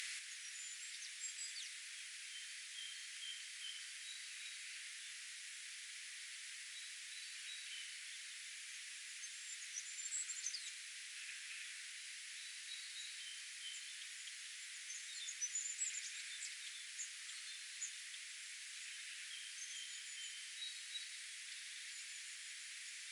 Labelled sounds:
Goldcrest (Regulus regulus)
- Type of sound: call, song
- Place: Siebentischwald, Augsburg, Bavarian Swabia, Bavaria(katta 1), Germany
- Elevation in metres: 500
- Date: 2016-02-13 09:00
- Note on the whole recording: "call & song & soft call" -- in mixed forest -- sound was trapped -- background: Spin. spinus,call+Par. major,call-[at 0:19-0:28-0:32]....{or Loxia curvirostra?},song+Sit. europaea)>